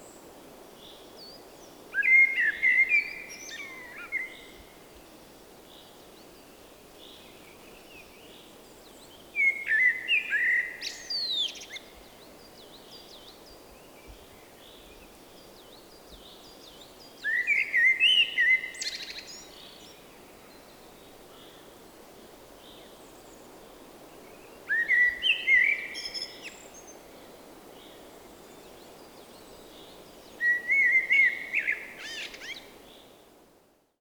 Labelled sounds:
Common Blackbird (Turdus merula)
- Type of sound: song